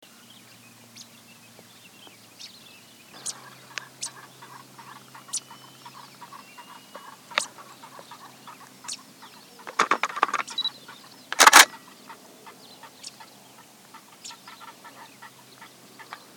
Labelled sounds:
African Pipit (Anthus cinnamomeus)
- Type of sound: call
- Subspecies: pseudosimilis
- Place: Benfontijn Gamereserve, Lejweleputswa, Free State, South Africa
- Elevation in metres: 1200
- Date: 2013-01-31 06:00